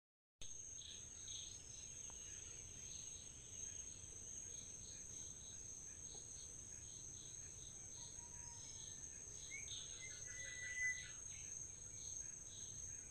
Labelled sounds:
African Pitta (Pitta angolensis)
- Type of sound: call
- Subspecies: pulih
- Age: adult
- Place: Wulki Farm, Careysburg, Montserrado, Liberia
- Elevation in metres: 30
- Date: 2021-05-02 08:06
- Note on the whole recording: Mechanical display sound